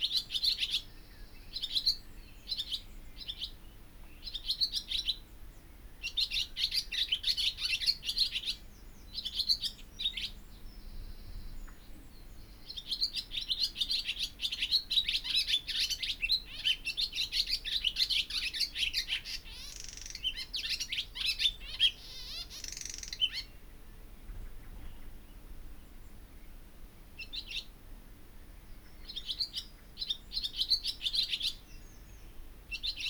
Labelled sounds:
Barn Swallow (Hirundo rustica)
- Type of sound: song